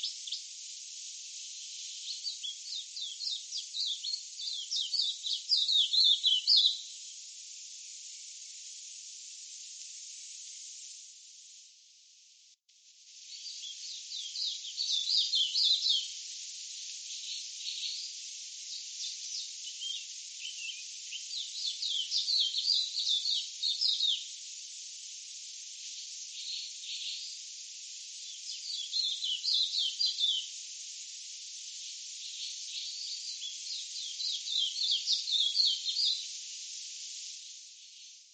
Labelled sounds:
Southern Yellow White-eye (Zosterops anderssoni)
- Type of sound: song
- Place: Ndundulu, Udzungwa Mts, Iringa Region, Tanzania